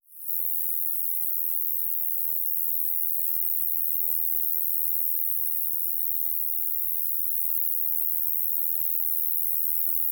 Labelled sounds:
Large Conehead (Ruspolia nitidula)
- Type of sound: calling song
- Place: Cordes-sur-Ciel, Tarn, Occitanie, France
- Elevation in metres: 180
- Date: 2023-08-09 22:20